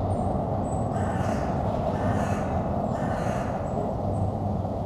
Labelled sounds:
Hooded Crow (Corvus cornix)
- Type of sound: call
- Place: Instytut Filatova (near Odesa), Odes'ka oblast, Ukraine
- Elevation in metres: 50
- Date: 2023-07-14 07:00